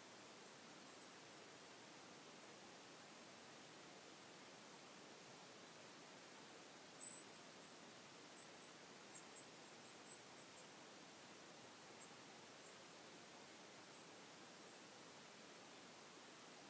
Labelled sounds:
Goldcrest (Regulus regulus)
- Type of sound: call